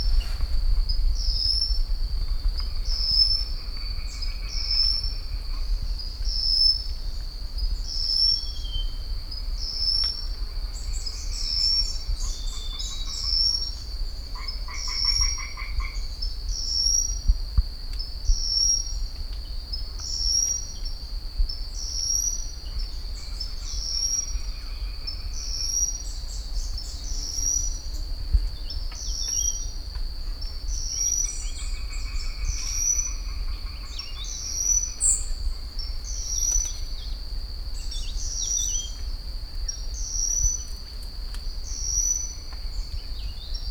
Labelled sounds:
Taliabu Bush Warbler (Locustella portenta)
- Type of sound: song
- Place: South Taliabu, Kepulauan Sula Regency, North Maluku, Indonesia
- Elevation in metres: 1300
- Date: 2018-02-01 10:00